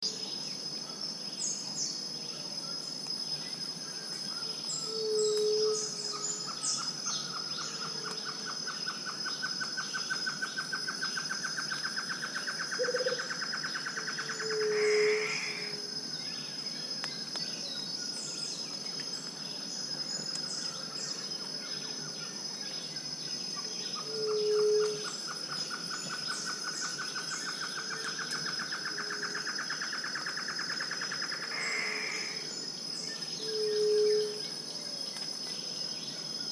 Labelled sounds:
Great Antshrike (Taraba major)
- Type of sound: song
- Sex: male
- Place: Barra Bonita, São Paulo, Brazil
- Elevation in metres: 500
- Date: 2016-12-13 06:30
- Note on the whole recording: FCF01887 - Fonoteca Casa da Floresta